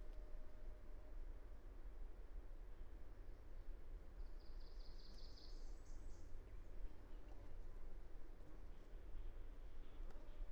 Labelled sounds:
Ovenbird (Seiurus aurocapilla)
- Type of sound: song